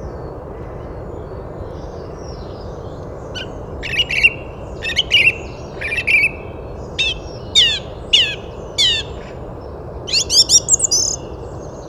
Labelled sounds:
Song Thrush (Turdus philomelos)